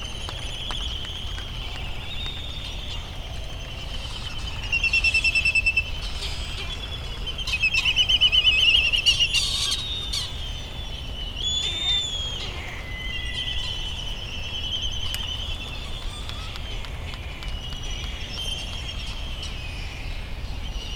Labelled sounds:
Laysan Albatross (Phoebastria immutabilis)